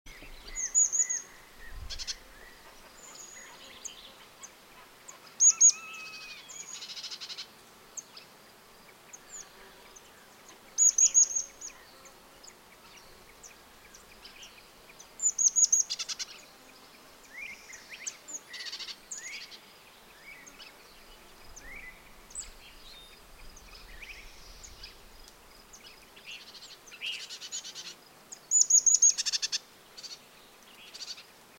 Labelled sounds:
Bridled Titmouse (Baeolophus wollweberi)
- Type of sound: call
- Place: Sunflower, Beeline Highway, Maricopa County, Arizona, United States
- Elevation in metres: 1100
- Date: 2014-07-04 07:08